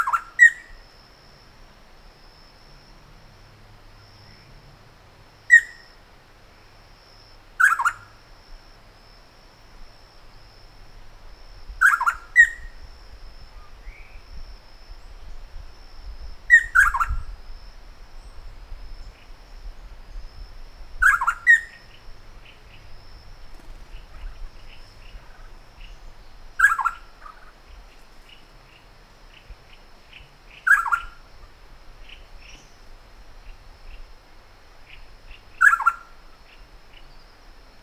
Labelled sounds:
Black-necklaced Scimitar Babbler (Erythrogenys erythrocnemis)
- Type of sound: call, song
- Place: Wulai District, New Taipei City, Taiwan
- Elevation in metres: 400
- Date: 2015-11-12 07:00
- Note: pair responding after playback